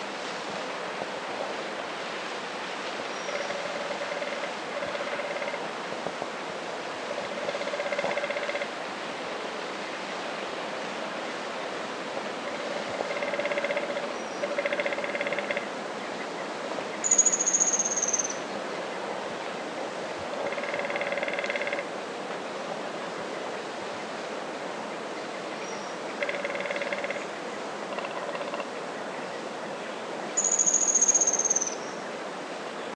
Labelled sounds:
Spotted Piculet (Picumnus pygmaeus)